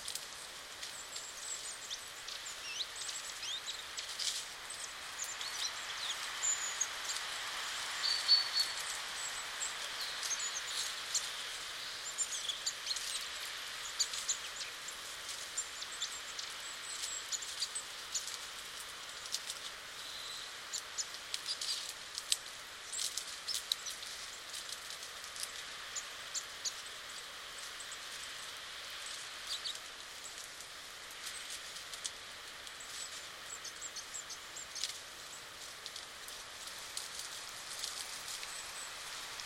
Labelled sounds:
Goldcrest (Regulus regulus)
- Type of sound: subsong